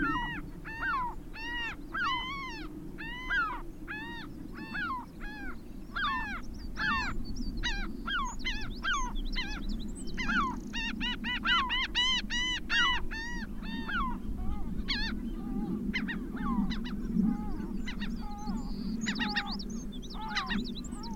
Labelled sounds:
Laughing Gull (Leucophaeus atricilla)